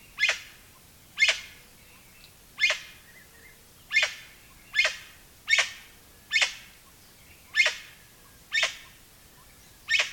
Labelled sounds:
Colombian Chachalaca (Ortalis columbiana)
- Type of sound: call